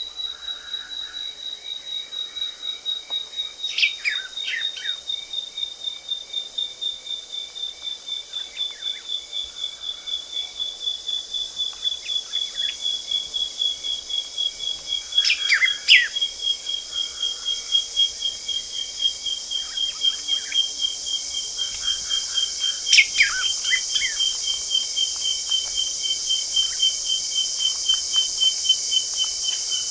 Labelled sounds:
Yellow-lored Bristlebill (Bleda notatus)